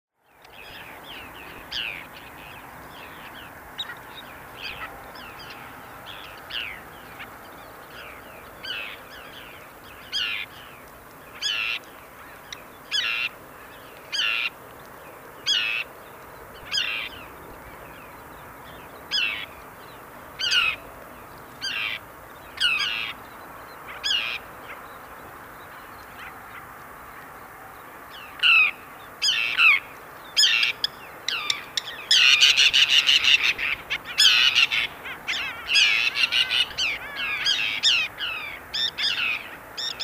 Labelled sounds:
Forster's Tern (Sterna forsteri)
- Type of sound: flight call
- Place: J Street Marina, Chula Vista, San Diego Co, California, United States
- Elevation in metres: 0
- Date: 2019-06-19 06:18
- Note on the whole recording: three over mudflats at low tide